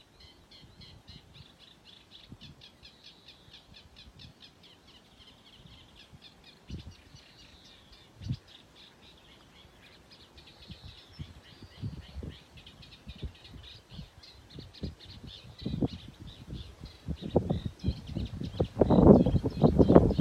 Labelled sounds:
Eurasian Reed Warbler (Acrocephalus scirpaceus)
- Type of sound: song